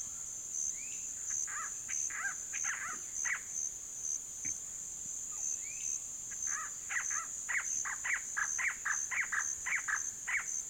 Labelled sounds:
Jet Antbird (Cercomacra nigricans)